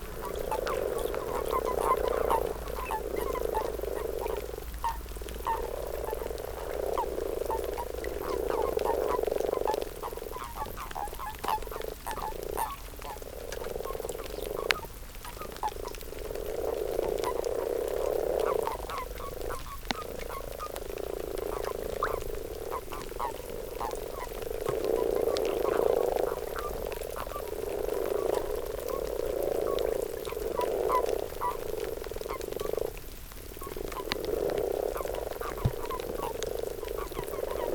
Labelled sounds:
Common Frog (Rana temporaria)
- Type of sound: advertisement call